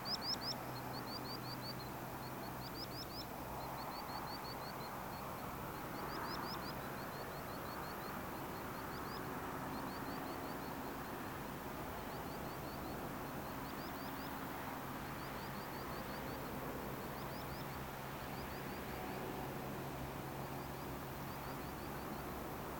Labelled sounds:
Common Sandpiper (Actitis hypoleucos)
- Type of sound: nocturnal flight call